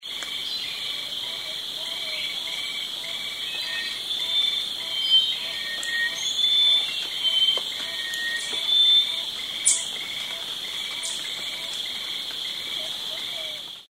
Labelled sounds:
Toucan Barbet (Semnornis ramphastinus)
- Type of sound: song
- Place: Mistrato, Risaralda, Sendero el Sutu, Colombia
- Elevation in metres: 1700
- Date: 2022-09-17 07:00